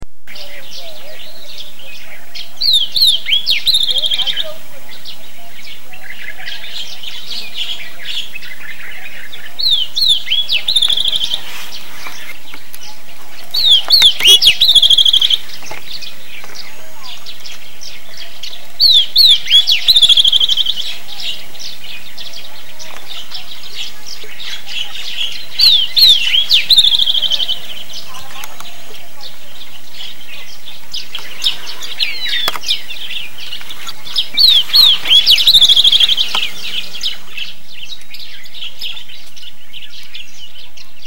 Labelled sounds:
Yellow-eyed Babbler (Chrysomma sinense)
- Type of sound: song
- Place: sinhgad valley, near Pune, Maharashtra, India
- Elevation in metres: 550
- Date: 2014-03-26 09:30
- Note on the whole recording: A flock of yellow-eyed babblers seemed to suddenly appear from nowhere and spent some time in the tree under which I was sitting...they were barely 6 feet above me..so I could record from close range